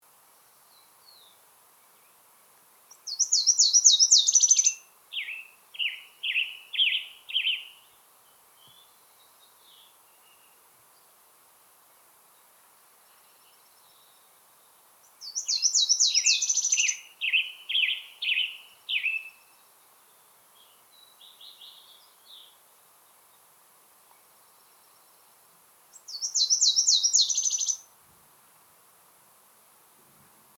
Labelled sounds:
Nashville Warbler (Leiothlypis ruficapilla)
- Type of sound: song
- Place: Sierra Nevada (near Markleeville), Alpine County, California, United States
- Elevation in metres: 2100
- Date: 2021-06-28 08:00